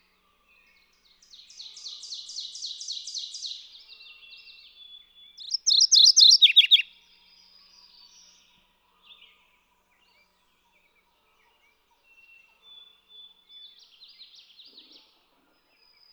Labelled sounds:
Mourning Warbler (Geothlypis philadelphia)
- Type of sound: song